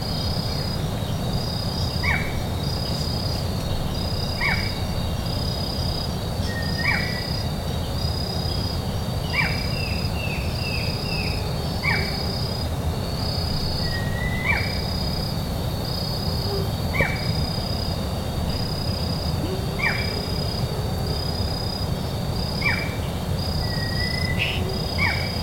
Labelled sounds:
Little Tinamou (Crypturellus soui)